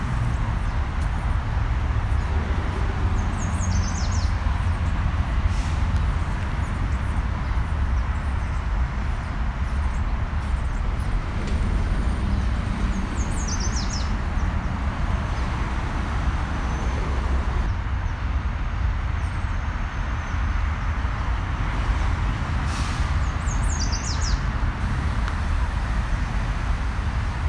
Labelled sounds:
American Yellow Warbler (Setophaga aestiva)
- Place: Los Angeles, Los Angeles County, California, United States
- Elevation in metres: 180
- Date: 2021-06-09 08:00